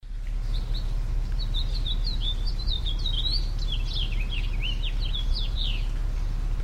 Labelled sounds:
House Finch (Haemorhous mexicanus)
- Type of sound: song
- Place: Ile Sainte-Hélène, Canada
- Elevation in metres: 10
- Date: 2015-03-31 10:00